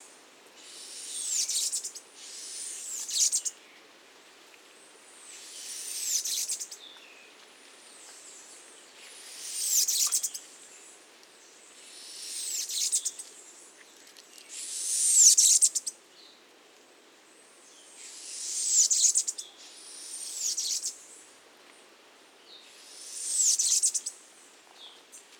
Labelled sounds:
Bananaquit (Coereba flaveola)
- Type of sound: song
- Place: Mon Repos, Praslin, St Lucia
- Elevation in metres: 50
- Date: 1998-03-06 11:00